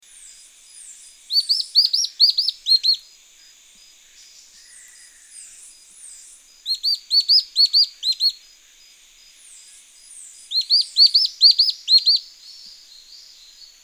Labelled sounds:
Spot-backed Antbird (Hylophylax naevius)
- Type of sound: song
- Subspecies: theresae
- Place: Miazi, Zamora-Chinchipe, Ecuador
- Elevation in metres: 950
- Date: 2011-08-14 16:10